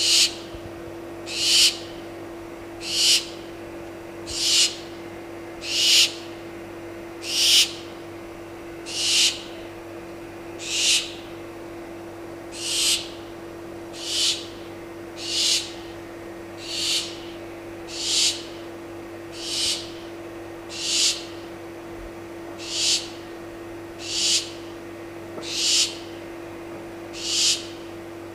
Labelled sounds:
American Barn Owl (Tyto furcata)
- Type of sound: song